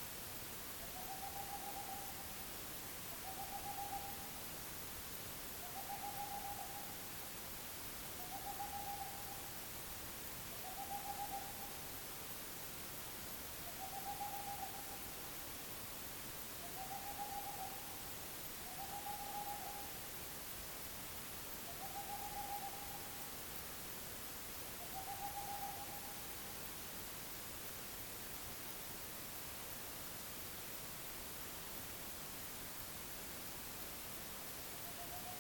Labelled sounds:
Boreal Owl (Aegolius funereus)
- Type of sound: song